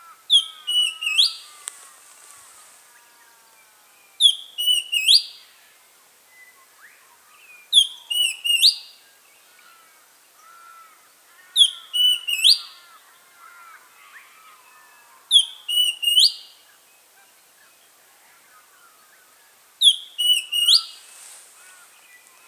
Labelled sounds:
Southern Scrub Robin (Drymodes brunneopygia)
- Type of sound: song